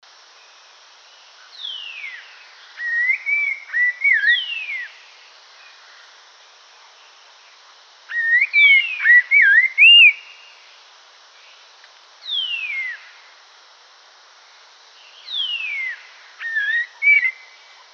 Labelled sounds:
Red-faced Liocichla (Liocichla phoenicea)
- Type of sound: song
- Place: Yongkala side-valley, Bhutan
- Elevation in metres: 1500
- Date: 2019-11-13 10:32